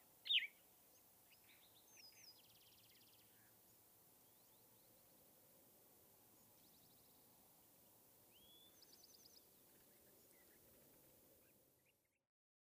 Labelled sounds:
Grey Vireo (Vireo vicinior)
- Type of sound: song